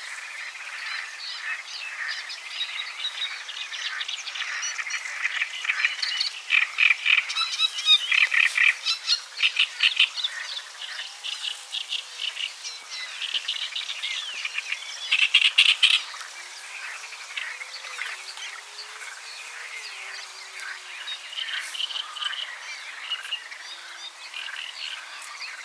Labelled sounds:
Great Reed Warbler (Acrocephalus arundinaceus)
- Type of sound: song